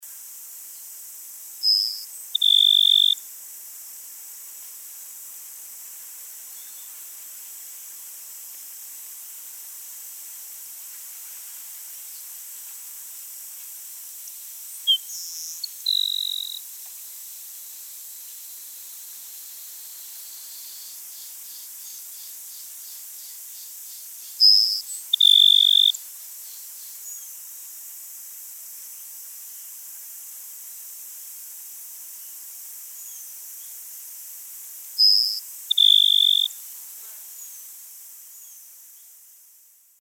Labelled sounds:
Grassland Sparrow (Ammodramus humeralis)
- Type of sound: song
- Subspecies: humeralis
- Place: Murici, Alagoas, Brazil
- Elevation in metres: 550
- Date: 2004-03-20 06:52
- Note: Pasture near IBAMA reserve